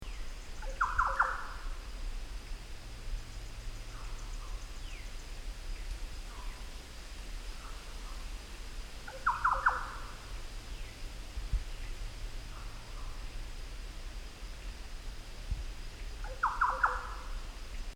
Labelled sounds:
Green Oriole (Oriolus flavocinctus)
- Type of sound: call
- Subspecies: flavotinctus
- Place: Iron Range National Park, QLD, Australia
- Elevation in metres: 100